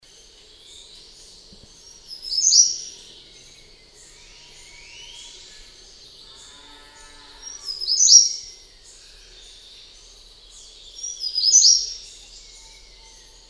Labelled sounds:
Cabanis's Wren (Cantorchilus modestus)
- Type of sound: song
- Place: Puntarenas, Costa Rica
- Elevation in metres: 1400
- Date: 2013-05-26 05:30